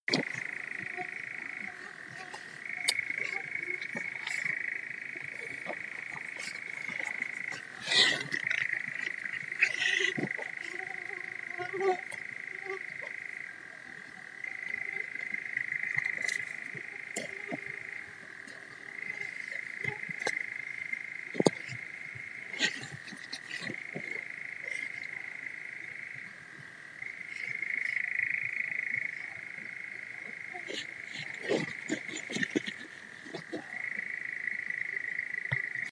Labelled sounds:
European Nightjar (Caprimulgus europaeus)
- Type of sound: song
- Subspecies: europaeus
- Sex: male
- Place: Jakubov, Malacky, Bratislavský kraj, Slovakia
- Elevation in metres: 160
- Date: 2019-06-10 22:00